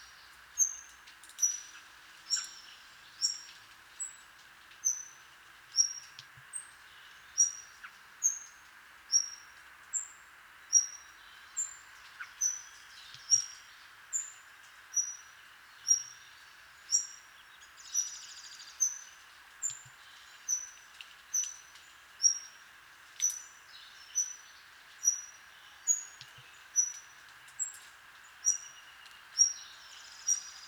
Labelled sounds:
Blue-throated Mountaingem (Lampornis clemenciae)
- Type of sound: song